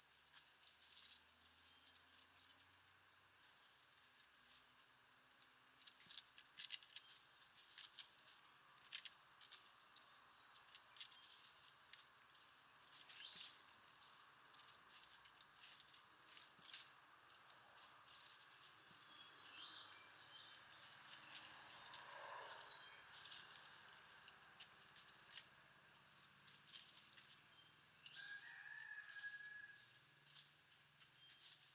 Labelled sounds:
Golden-browed Warbler (Basileuterus belli)
- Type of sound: call
- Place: San Mateo Río Hondo, San Mateo Río Hondo, Oaxaca, Mexico
- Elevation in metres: 2500
- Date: 2021-02-11 09:30